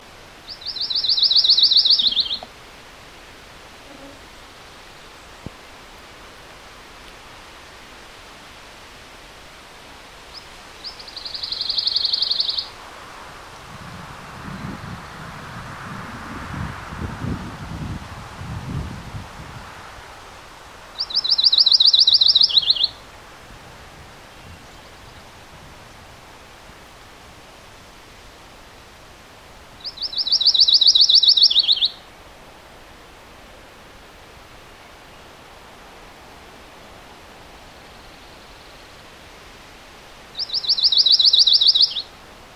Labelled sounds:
Pine Warbler (Setophaga pinus)
- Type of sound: song
- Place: French Mountain, Rome, Kennebec County, Maine, United States
- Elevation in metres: 220
- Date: 2015-06-13 11:27
- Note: Recorded in a mixed forest with northern hardwoods and scattered eastern hemlock and eastern white pine. The specific location was among white pines at the lookout at the top of the mountain. Equipment: Olympus LS-10 and a Sennheiser MKE-400 microphone. Modifications to the file: cropped